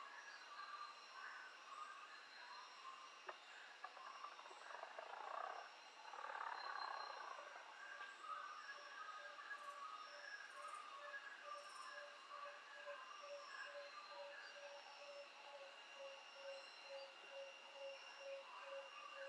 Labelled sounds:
Tawny-bellied Screech Owl (Megascops watsonii)
- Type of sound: song